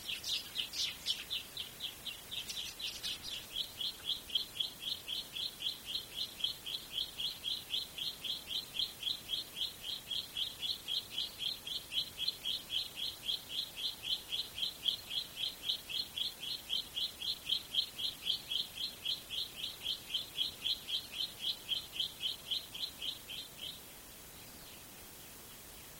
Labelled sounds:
Grey-breasted Spiderhunter (Arachnothera modesta)